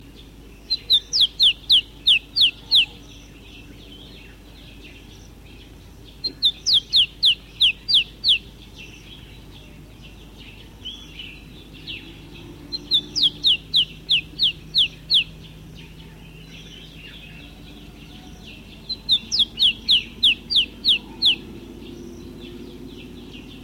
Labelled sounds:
Splendid Sunbird (Cinnyris coccinigastrus)
- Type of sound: song
- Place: The Folley, University of Ghana, Legon, Ghana